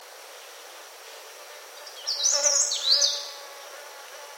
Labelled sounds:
Timor Leaf Warbler (Phylloscopus presbytes)
- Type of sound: song
- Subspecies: presbytes
- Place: Melihara, near Los Palos, East Timor
- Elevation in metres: 430
- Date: 2005-05-14